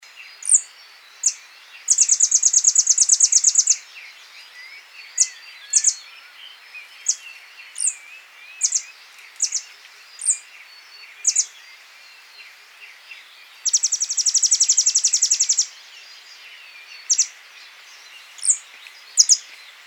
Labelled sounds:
Sichuan Leaf Warbler (Phylloscopus forresti)
- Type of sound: call?
- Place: Emei Shan National Park, Sichuan, China
- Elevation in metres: 2100
- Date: 2006-05-09 08:30